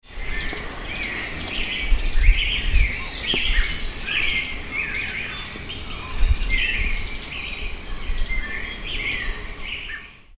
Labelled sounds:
White-eared Hummingbird (Basilinna leucotis)
- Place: Montitlán, Cuauhtémoc Municipality, Colima, Colima, Mexico
- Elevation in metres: 2000
- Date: 2021-04-17 08:30